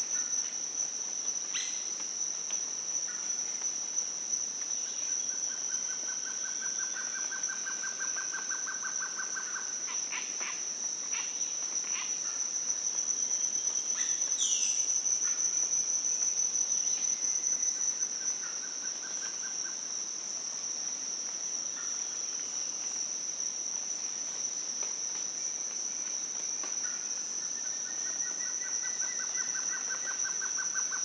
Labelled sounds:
Guianan Red Cotinga (Phoenicircus carnifex)